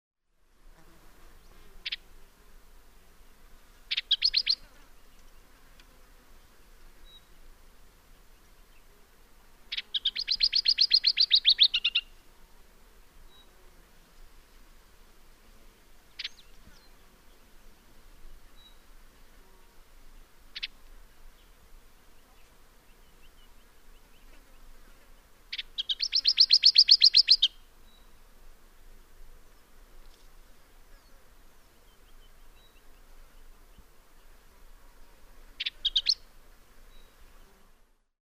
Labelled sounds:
White-winged Triller (Lalage tricolor)
- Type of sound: song and call
- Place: Old Calder Highway, Hattah, Victoria, Australia
- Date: 2023-10-19 16:00